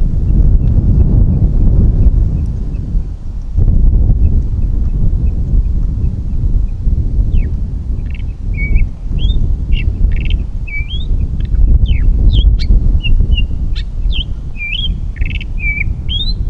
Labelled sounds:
Ant-eating Chat (Myrmecocichla formicivora)
- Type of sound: call